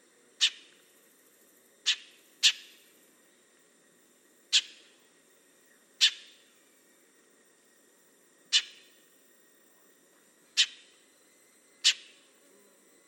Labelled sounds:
Oriental Dollarbird (Eurystomus orientalis)
- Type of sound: call